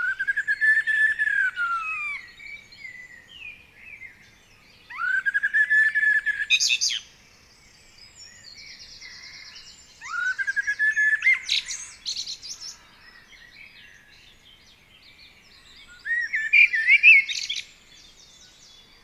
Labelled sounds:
Common Blackbird (Turdus merula)